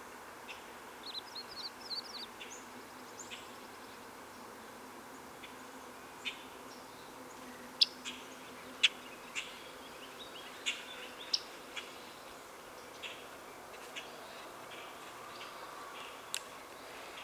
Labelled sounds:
Myrtle Warbler (Setophaga coronata)